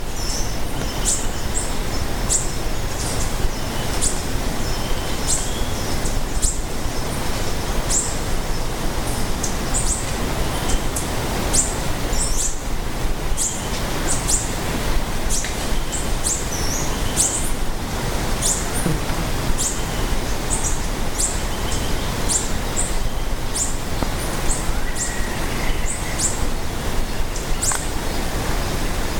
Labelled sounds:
Red-necked Tanager (Tangara cyanocephala)
- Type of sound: call
- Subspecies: corallina
- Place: São Vicente Ferrer, São Vicente Ferrer, Pernambuco, Brazil
- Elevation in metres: 500
- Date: 2015-02-17 09:57
- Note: ssp. assumed from location